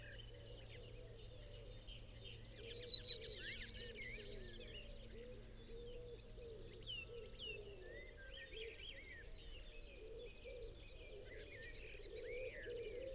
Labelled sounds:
Yellowhammer (Emberiza citrinella)
- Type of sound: song
- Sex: male
- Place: Ryedale District (near Helperthorpe), North Yorkshire, England, United Kingdom
- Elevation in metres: 80
- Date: 2014-04-28 05:42